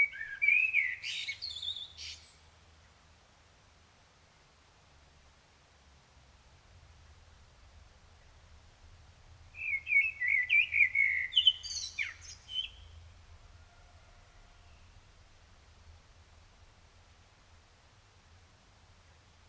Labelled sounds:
Common Blackbird (Turdus merula)
- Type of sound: song